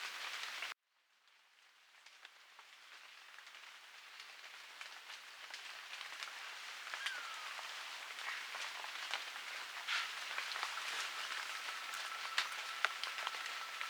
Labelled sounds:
Schwartz's Antthrush (Chamaeza turdina)
- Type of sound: song
- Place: Finca Buenos Aires, Vereda Los Alpes, Recetor, Casanare, Colombia
- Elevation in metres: 2050
- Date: 2015-04-12 06:20
- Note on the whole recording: ID accurancy: 90%. Habitat: Low montane second growth forest. Distance to mic: 30 m. Tascam DR-100MKII Reference: 150412_2353